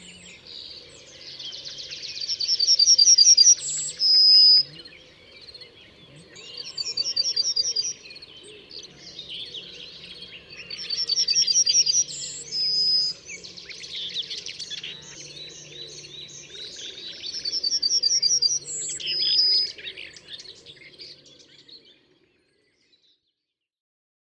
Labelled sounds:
Yellowhammer (Emberiza citrinella)
- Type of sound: song
- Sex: male
- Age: adult
- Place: near Sainte-Colombe, Côte-d'Or, Bourgogne-Franche-Comté, France
- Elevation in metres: 460
- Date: 2020-05-09 08:48